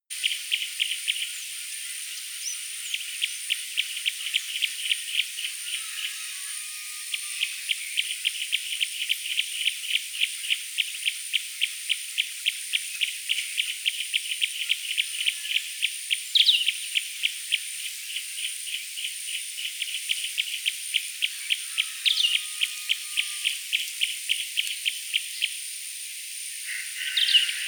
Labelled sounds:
Green-backed Camaroptera (Camaroptera brachyura)
- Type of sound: song
- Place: Pete_corner_near_Jozania_forest_NP_Zanzibar_Tanzania, Tanzania
- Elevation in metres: 19
- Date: 2021-01-30 09:36